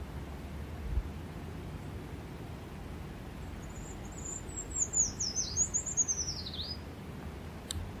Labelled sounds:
Eurasian Treecreeper (Certhia familiaris)
- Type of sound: song
- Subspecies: macrodactyla
- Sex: male
- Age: adult
- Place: La Jacetania (near Canfranc), Huesca, Aragon, Spain
- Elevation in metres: 1300
- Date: 2020-02-21 09:30